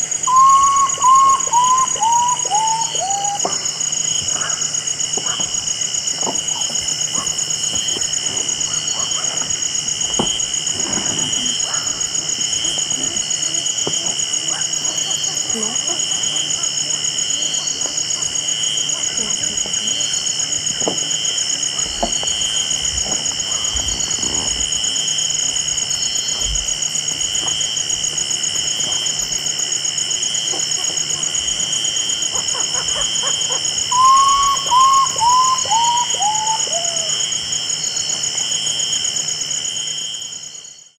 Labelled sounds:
Common Potoo (Nyctibius griseus)
- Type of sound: song